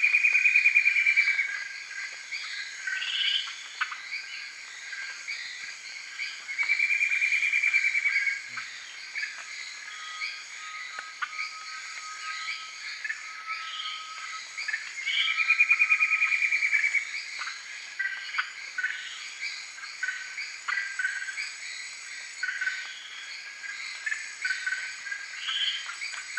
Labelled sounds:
Tapajos Fire-eye (Pyriglena similis)
- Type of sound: song